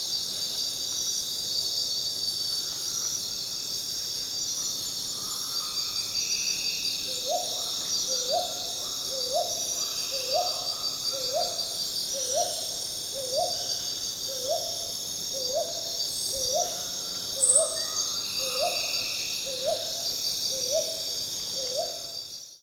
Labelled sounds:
Brown Hawk-Owl (Ninox scutulata)
- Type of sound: song